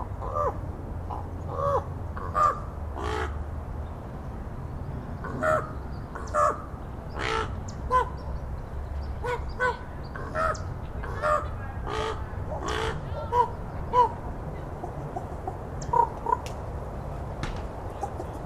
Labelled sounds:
Northern Raven (Corvus corax)
- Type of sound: call